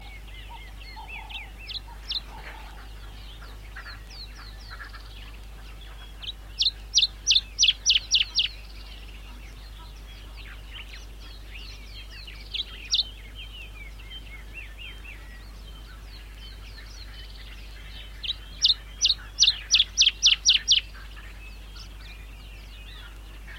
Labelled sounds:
Cape Bunting (Emberiza capensis)
- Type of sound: song
- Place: Khomas Region, Namibia
- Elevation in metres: 1800
- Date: 2017-02-12 10:00